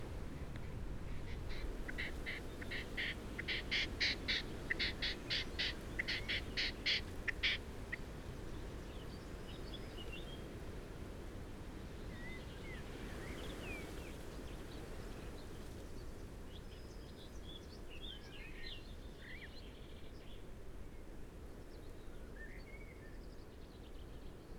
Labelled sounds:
Red-legged Partridge (Alectoris rufa)
- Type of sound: song
- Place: Ryedale District (near West Heslerton), North Yorkshire, England, United Kingdom
- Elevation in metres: 170
- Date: 2015-05-28 06:56
- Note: Red-legged partridge song ... not filtered ... parabolic ... windy